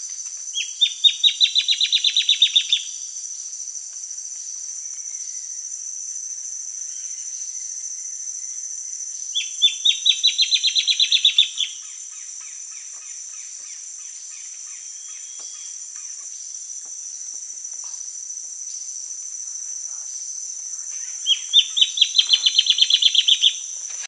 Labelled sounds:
Black-chinned Antbird (Hypocnemoides melanopogon)
- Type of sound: song